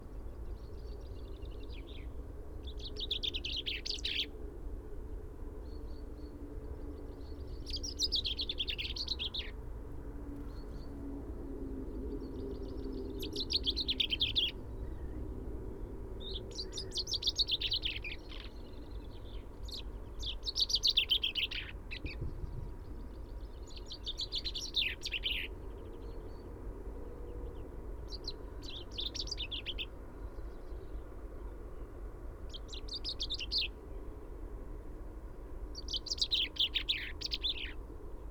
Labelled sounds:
Common Chaffinch (Fringilla coelebs)
- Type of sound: song
- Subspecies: coelebs
- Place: Ryedale District, (near Helperthorpe), North Yorkshire, England, United Kingdom
- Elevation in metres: 90
- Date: 2019-02-15 06:57